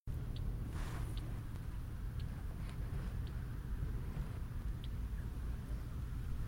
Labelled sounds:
Bearded Reedling (Panurus biarmicus)
- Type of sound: call
- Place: Culemborg, Culemborg, Gelderland, Netherlands
- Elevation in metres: 0
- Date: 2015-03-15 10:23